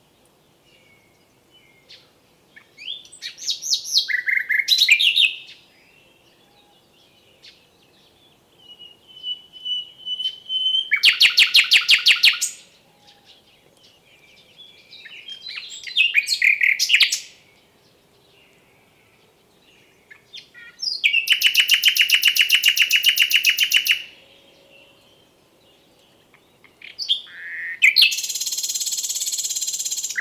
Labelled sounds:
Common Nightingale (Luscinia megarhynchos)
- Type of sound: song